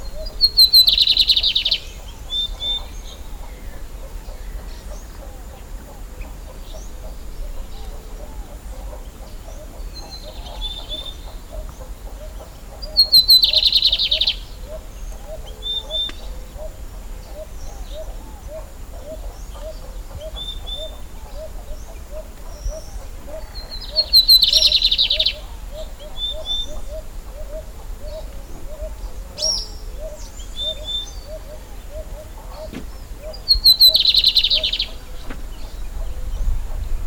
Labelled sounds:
Lined Seedeater (Sporophila lineola)
- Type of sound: song